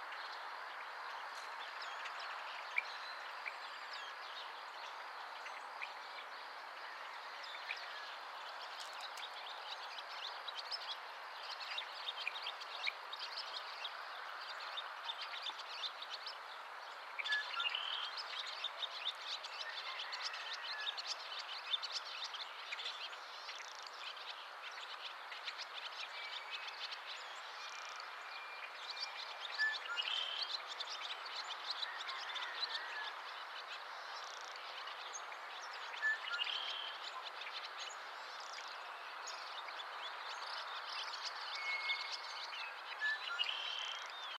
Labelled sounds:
Red-winged Blackbird (Agelaius phoeniceus)